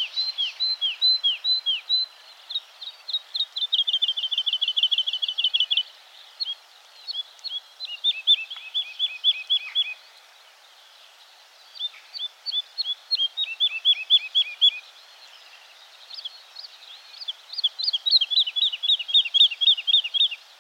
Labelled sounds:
Woodlark (Lullula arborea)
- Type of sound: song